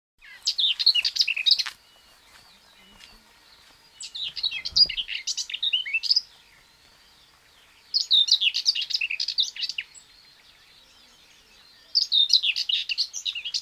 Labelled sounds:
Common Whitethroat (Curruca communis)